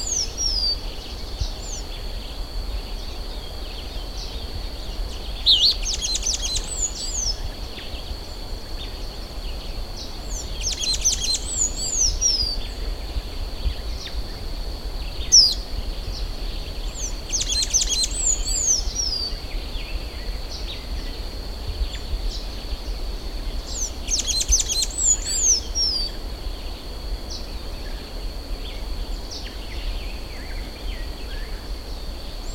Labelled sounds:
Greenish Elaenia (Myiopagis viridicata)
- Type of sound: call